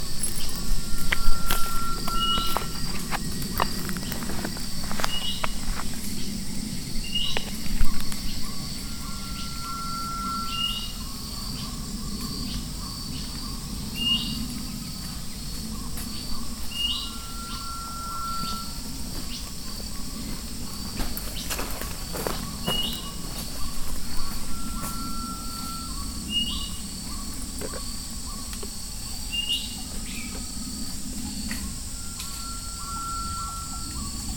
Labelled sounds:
Ferruginous Babbler (Pellorneum bicolor)
- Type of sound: song
- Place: Taman Negara National Park, Malaysia
- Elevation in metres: 220
- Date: 2019-05-30 15:30